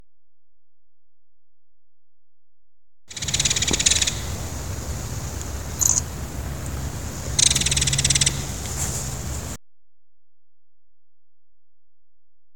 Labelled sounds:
Belted Kingfisher (Megaceryle alcyon)
- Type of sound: Camera click, flight call
- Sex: male
- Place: Concord, Middlesex County, Massachusetts, United States
- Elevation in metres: 40
- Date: 2016-12-20 12:00